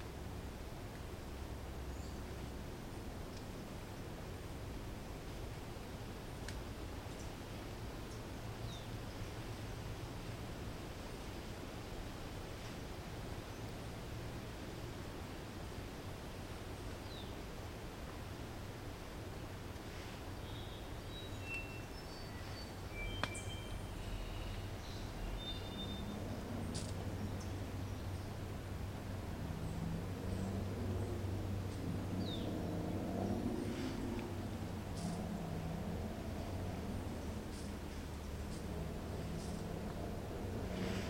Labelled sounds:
Green-breasted Mountaingem (Lampornis sybillae)
- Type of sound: song